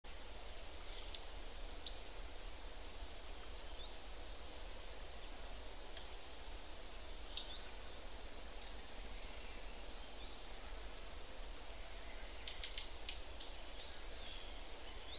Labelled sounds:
European Pied Flycatcher (Ficedula hypoleuca)
- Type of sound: call
- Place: arroyo algarbe, hinojos, huelva, andalucía, Spain
- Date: 2016-09-20